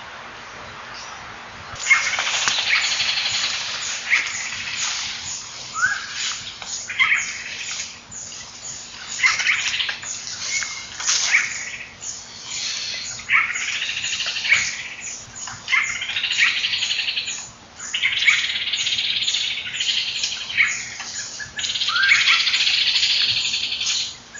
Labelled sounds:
White-hooded Babbler (Gampsorhynchus rufulus)
- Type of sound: call, song
- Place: Namdapha, India
- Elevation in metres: 3200
- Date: 2005-01-15 08:30